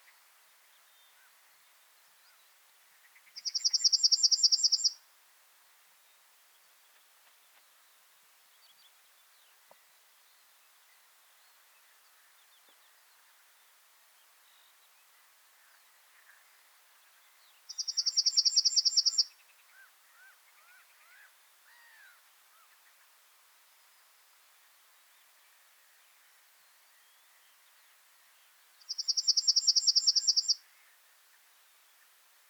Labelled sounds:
Yellowhammer (Emberiza citrinella)
- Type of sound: song